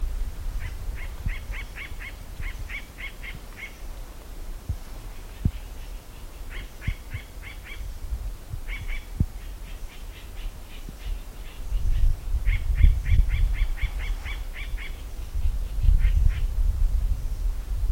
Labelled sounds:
Northern Mountain Cacique (Cacicus leucoramphus)
- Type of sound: call
- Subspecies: leucoramphus
- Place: Soatá, Alto Onzaga, Santander, Colombia
- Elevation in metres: 2500
- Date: 2005-10-02 9:40